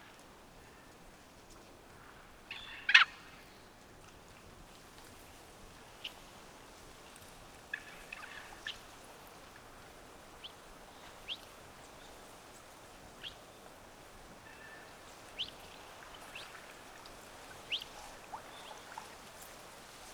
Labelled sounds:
Mandarin Duck (Aix galericulata)